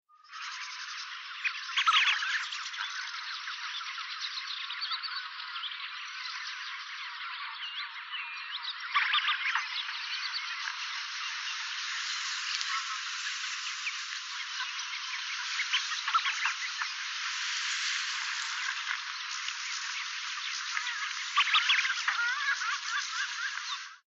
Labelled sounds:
Tufted Duck (Aythya fuligula)
- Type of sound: call
- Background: (Achtergrond: Zilvermeeuw)
- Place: Lauwersmeer, Groningen, Netherlands
- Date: 2007-05-18 08:00
- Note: Small party of males and females